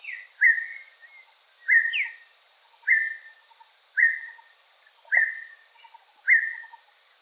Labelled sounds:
Blue-eared Barbet (Psilopogon duvaucelii)
- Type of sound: call
- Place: Bang Phra, Si Racha District, Chon Buri, Thailand
- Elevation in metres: 260
- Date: 2024-03-01 11:31